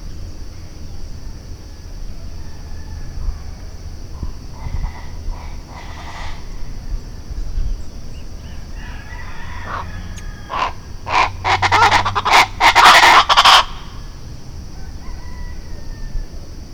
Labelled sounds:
Colombian Chachalaca (Ortalis columbiana)
- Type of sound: song